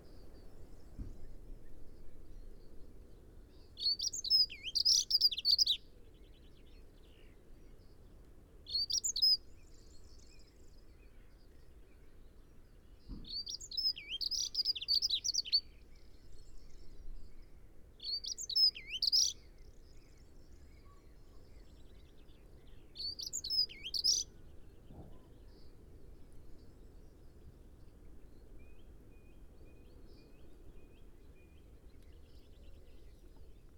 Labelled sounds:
Dunnock (Prunella modularis)
- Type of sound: song